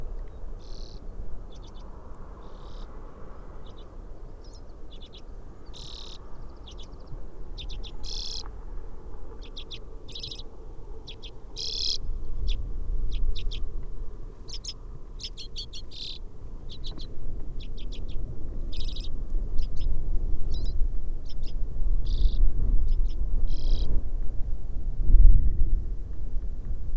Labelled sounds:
Lesser Redpoll (Acanthis cabaret)
- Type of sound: flight call
- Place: Derrynafinnia, County Cork, Ireland
- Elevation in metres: 10
- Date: 2021-04-30 10:00